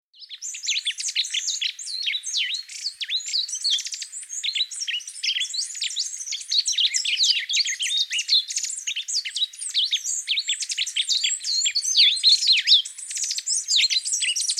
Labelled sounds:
Pale-naped Brushfinch (Atlapetes pallidinucha)
- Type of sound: song
- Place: Paramo Soata-Belen, Boyaca, Colombia
- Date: 2010-01-08 06:30